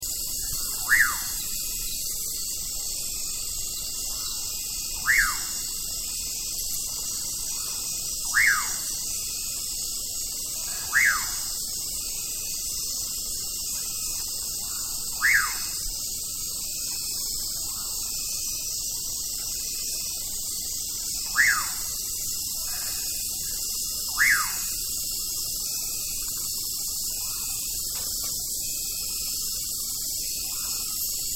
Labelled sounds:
Pauraque (Nyctidromus albicollis)
- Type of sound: song
- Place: Orellana, Ecuador
- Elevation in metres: 240
- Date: 2012-12-22 22:00